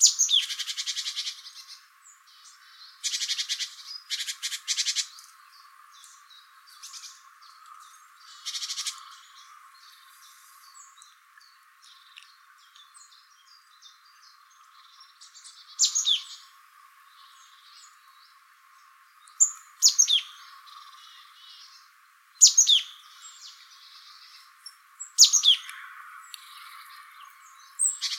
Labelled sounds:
Marsh Tit (Poecile palustris)
- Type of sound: call